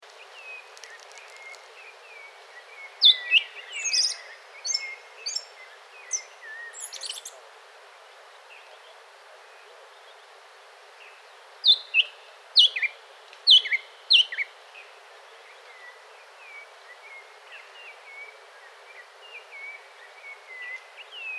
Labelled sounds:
Yellow-legged Thrush (Turdus flavipes)
- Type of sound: song
- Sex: male
- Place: Parna Caparaó, Alto Caparaó, Minas Gerais, Brazil
- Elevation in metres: 1410
- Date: 2016-10-31 13:30